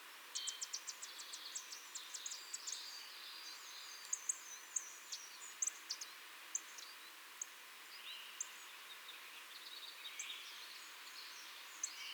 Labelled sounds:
Little Bunting (Emberiza pusilla)
- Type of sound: call
- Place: Baikal Ringing Station, Tankhoy, Irkutsk, Russian Federation
- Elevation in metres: 440
- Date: 2018-05-17 10:34